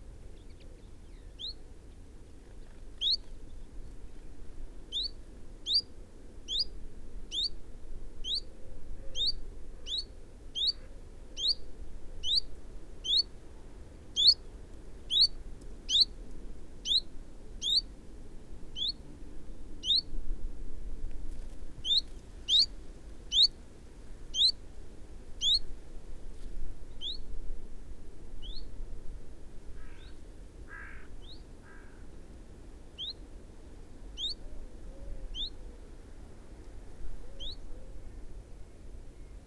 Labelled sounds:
Common Chiffchaff (Phylloscopus collybita)
- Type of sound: call